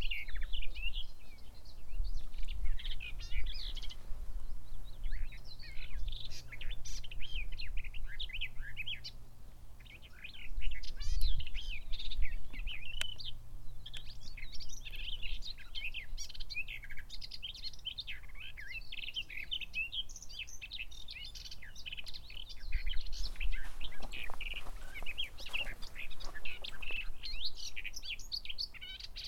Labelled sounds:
Garden Warbler (Sylvia borin)
- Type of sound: song